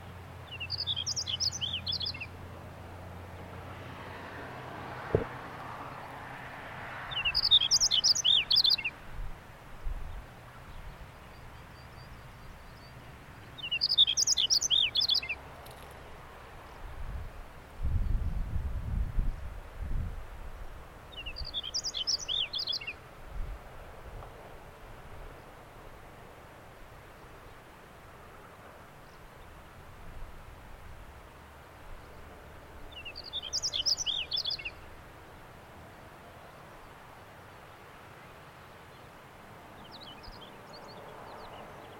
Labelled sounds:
Chinese Rubythroat (Calliope tschebaiewi)
- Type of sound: song